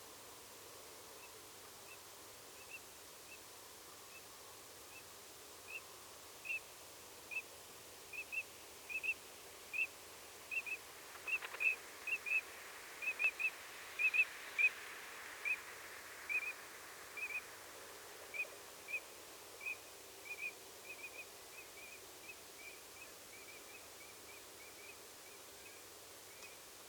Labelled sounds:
Eurasian Teal (Anas crecca)
- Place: Tjele, Viborg Municipality, Central Denmark Region, Denmark
- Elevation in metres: 10
- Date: 2022-05-01 23:00